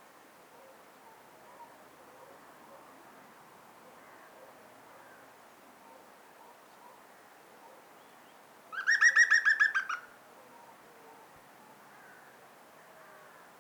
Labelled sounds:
European Green Woodpecker (Picus viridis)
- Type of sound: song